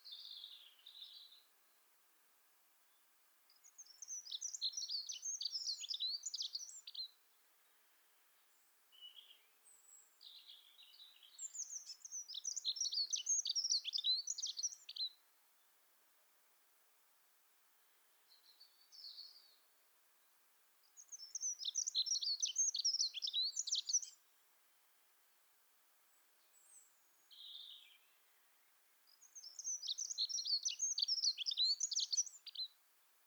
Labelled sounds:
Dunnock (Prunella modularis)
- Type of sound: song